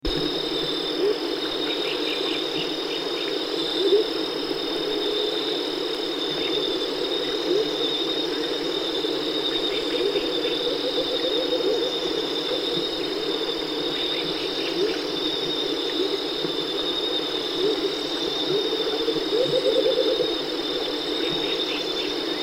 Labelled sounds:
Amazonian Motmot (Momotus momota)
- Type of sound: call, song
- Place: Três Lagoas, Mato Grosso do Sul, Brazil
- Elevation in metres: 320
- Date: 2011-08-16 06:30
- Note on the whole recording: Casa da Floresta - FNJV 29704